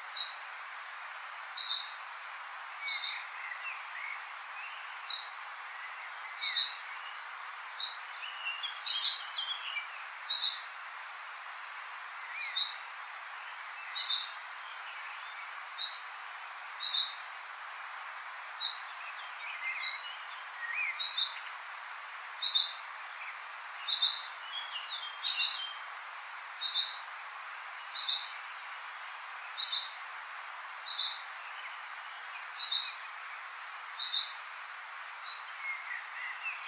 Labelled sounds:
Common Chaffinch (Fringilla coelebs)
- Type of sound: call